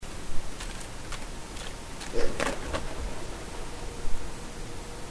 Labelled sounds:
Black Vulture (Coragyps atratus)
- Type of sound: Call
- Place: Refugio Neumeyer, Valle Challhuaco, Bariloche, Rio Negro, Argentina
- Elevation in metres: 1300
- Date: 2012-03-24